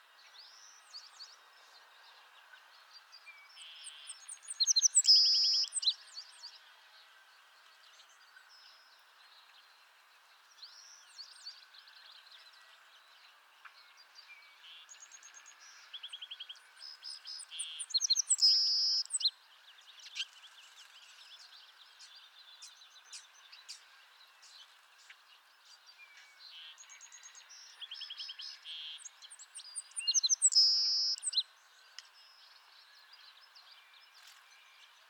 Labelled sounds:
Savannah Sparrow (Passerculus sandwichensis)
- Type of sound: song